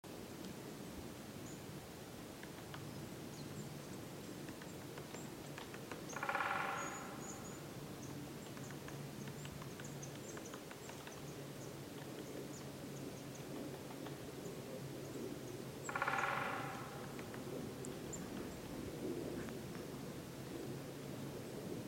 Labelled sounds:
Great Spotted Woodpecker (Dendrocopos major)
- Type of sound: drumming
- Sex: male
- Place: Emst, Epe, Gelderland, Netherlands
- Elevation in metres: 40
- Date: 2019-02-01 11:20